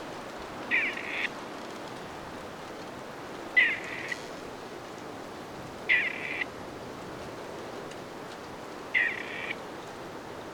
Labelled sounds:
Grey Partridge (Perdix perdix)
- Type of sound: advertising call
- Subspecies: robusta
- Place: Ulytau, Kazakhstan
- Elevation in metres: 713
- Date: 2011-04-27 21:45